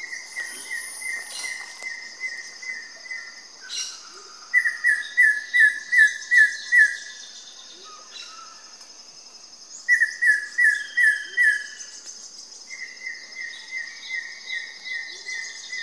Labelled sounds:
Goeldi's Antbird (Percnostola goeldii)
- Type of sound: song